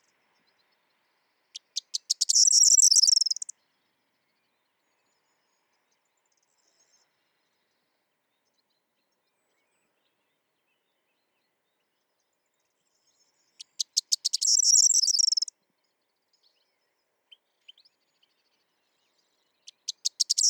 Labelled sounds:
Corn Bunting (Emberiza calandra)
- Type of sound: song